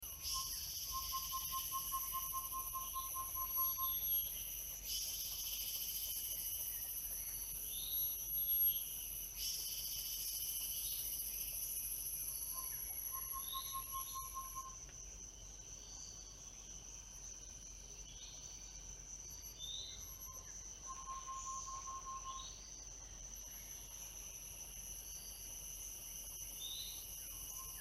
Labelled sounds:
Black-throated Babbler (Stachyris nigricollis)
- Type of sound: song
- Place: Taman Negara national park, Malaysia
- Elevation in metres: 110
- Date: 2018-08-04 06:49